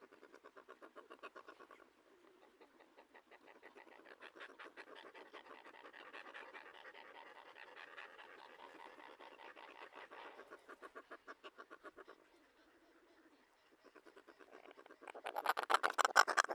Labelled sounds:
Antarctic Petrel (Thalassoica antarctica)